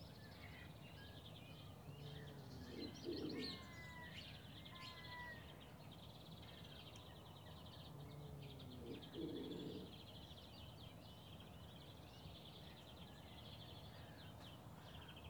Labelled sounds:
Common Wood Pigeon (Columba palumbus)